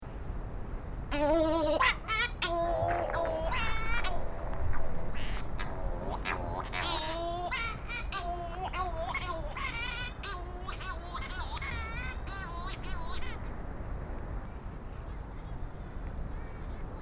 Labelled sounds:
Cory's Shearwater (Calonectris borealis)
- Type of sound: alarm call
- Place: Horta, Faial, Azores, Portugal
- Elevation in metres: 40
- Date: 2012-03-13 20:21
- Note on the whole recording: Several birds flying as we approached nesting zone at night. Sea waves breaking on the shore can be heard on the background